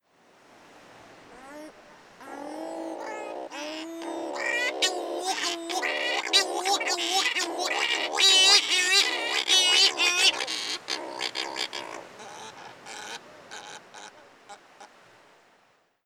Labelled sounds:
Cory's Shearwater (Calonectris borealis)
- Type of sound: call
- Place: Povoação, São Miguel, Açores, Portugal
- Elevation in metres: 1
- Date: 2015-07-06 23:00
- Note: Calling from a hole right under the cliff